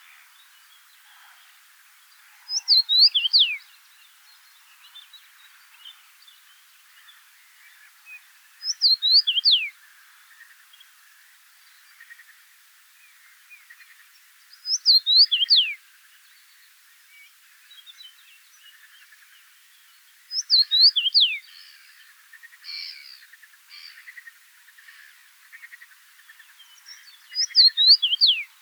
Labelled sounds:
Common Rosefinch (Carpodacus erythrinus)
- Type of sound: song